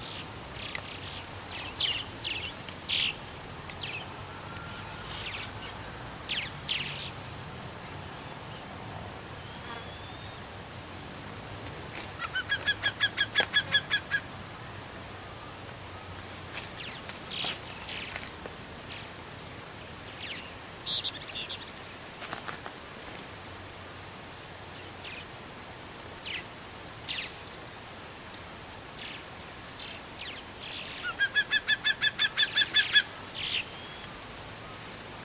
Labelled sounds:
Black-chested Buzzard-Eagle (Geranoaetus melanoleucus)
- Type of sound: song